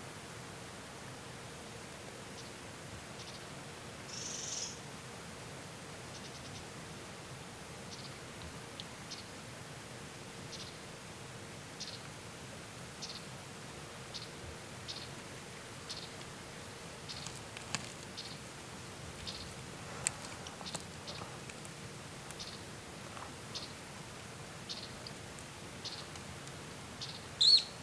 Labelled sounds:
White-throated Tyrannulet (Mecocerculus leucophrys)
- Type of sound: dawn song